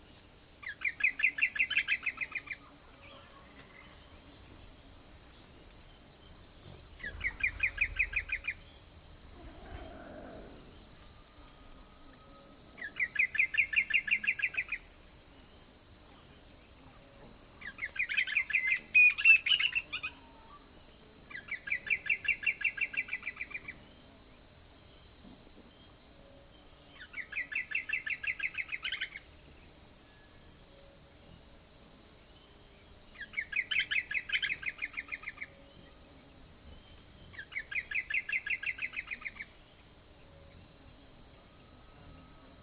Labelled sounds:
Dusky Antbird (Cercomacroides tyrannina)